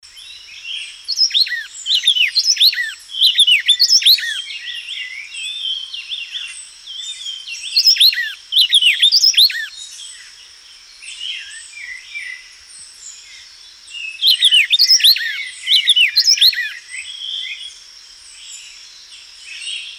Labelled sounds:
Rufous-breasted Wren (Pheugopedius rutilus)
- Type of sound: song
- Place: El Campano, above Minca, Santa Marta Mountains, Colombia
- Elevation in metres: 1300
- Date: 2019-06-01 09:54
- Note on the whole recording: Bird seen, but not perfectly. Believed to be this species